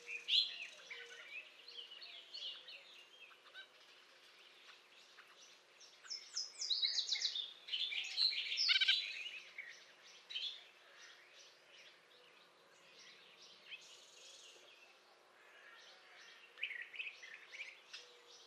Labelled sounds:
Hooded Oriole (Icterus cucullatus)
- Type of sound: song